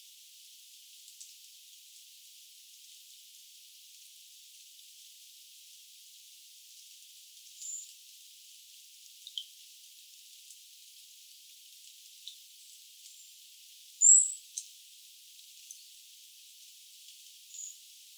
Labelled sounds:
Goldcrest (Regulus regulus)
- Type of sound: call